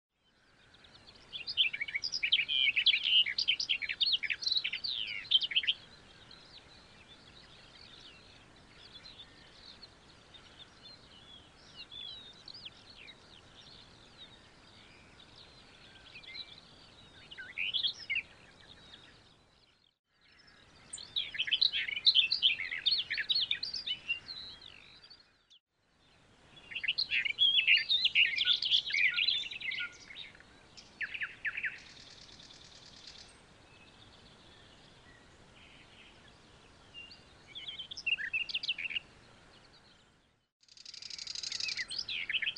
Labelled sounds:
Barred Warbler (Curruca nisoria)
- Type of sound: song
- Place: Ottenby, Öland, Sweden
- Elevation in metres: 50
- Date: 2012-05-20 06:15